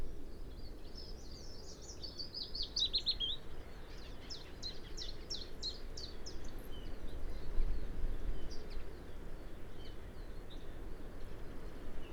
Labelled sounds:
Willow Warbler (Phylloscopus trochilus)
- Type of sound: call, song
- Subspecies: trochilus
- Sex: male
- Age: adult
- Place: Ryedale District, (near West Lutton), North Yorkshire, England, United Kingdom
- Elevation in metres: 100
- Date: 2022-04-13 08:58